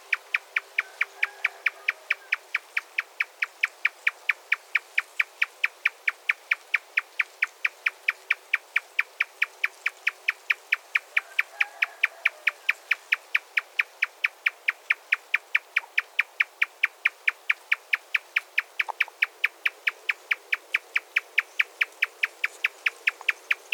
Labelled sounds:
Marsh Tapaculo (Scytalopus iraiensis)
- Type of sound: song